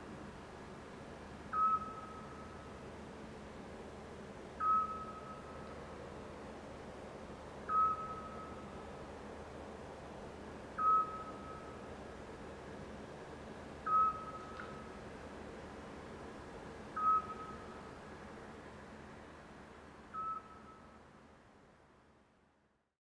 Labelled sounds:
Eurasian Scops Owl (Otus scops)
- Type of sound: song